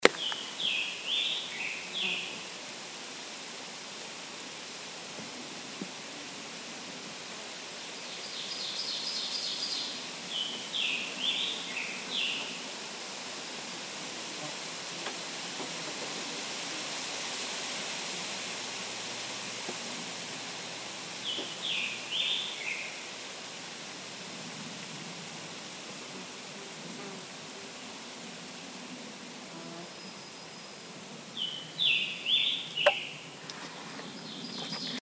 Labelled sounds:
Scarlet Tanager (Piranga olivacea)
- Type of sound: alarm call, song
- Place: Hector (near Burdett), Schuyler County, New York, United States
- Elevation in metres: 550
- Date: 2018-06-17 13:30